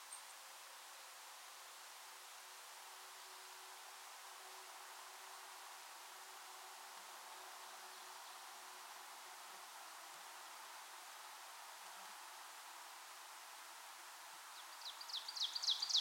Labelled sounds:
Ovenbird (Seiurus aurocapilla)
- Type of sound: song